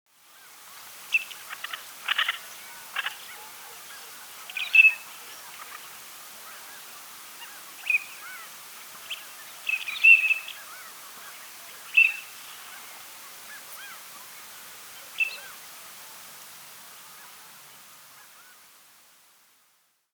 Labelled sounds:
Yellow-billed Teal (Anas flavirostris)
- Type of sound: call
- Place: Laguna Batuco, Región Metropolitana, Chile
- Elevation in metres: 480
- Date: 2022-03-27 17:30